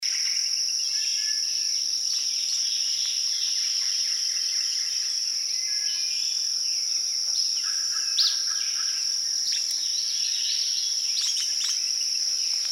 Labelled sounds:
Acadian Flycatcher (Empidonax virescens)
- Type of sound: call, song
- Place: Sherbourne NWR, Whiskey Bay Rd, Iberville Par., LA, United States
- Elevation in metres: 10
- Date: 2013-06-04 07:00
- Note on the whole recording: Response to playback from a pair (most vocalizations given by presumed male) perched about 5m up in live oak at edge of bottomland forest. The putter call was given when changing perches, and the short chatters near the beginning were given when the two birds interacted